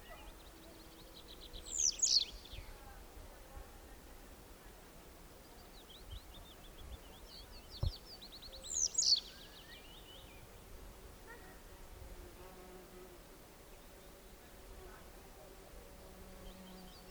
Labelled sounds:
Western Yellow Wagtail (Motacilla flava)
- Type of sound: song